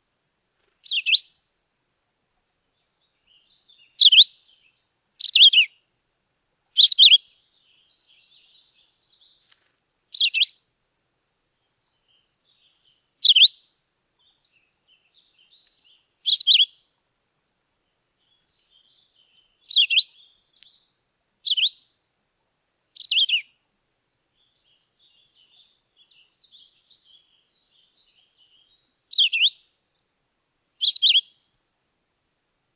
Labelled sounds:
Philadelphia Vireo (Vireo philadelphicus)
- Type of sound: song